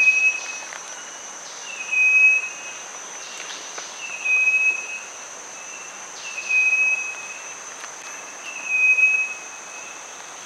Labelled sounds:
Striped Wren-Babbler (Kenopia striata)
- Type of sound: song